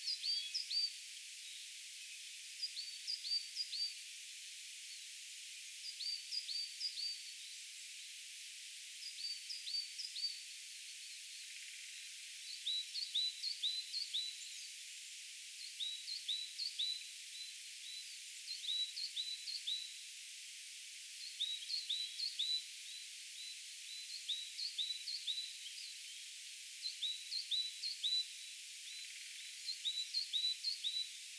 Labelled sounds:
Coal Tit (Periparus ater)
- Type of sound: song